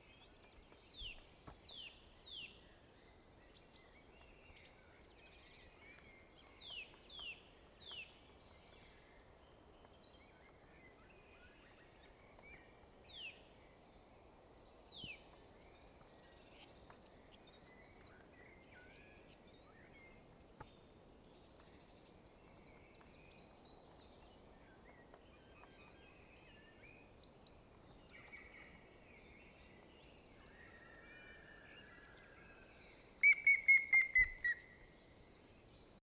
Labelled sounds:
Grey-headed Woodpecker (Picus canus)
- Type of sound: song